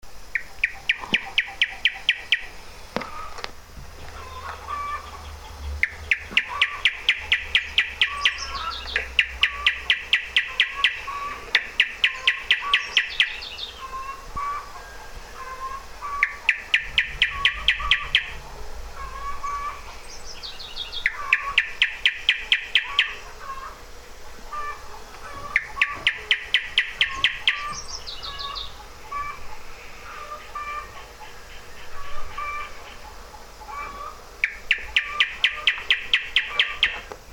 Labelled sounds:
Elegant Crescentchest (Melanopareia elegans)
- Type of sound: alarm call
- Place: Vilcabamba, Loja, Ecuador
- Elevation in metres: 1600
- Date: 1999-12-11 08:30